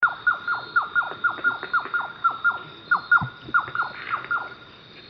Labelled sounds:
Philippine Nightjar (Caprimulgus manillensis)
- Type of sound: call
- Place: Twin Lakes, Negros Oriental, Central Visayas, Philippines
- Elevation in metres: 900
- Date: 2016-05-17 21:00
- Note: possible aggression or display call? Given in flight accompanied by wing claps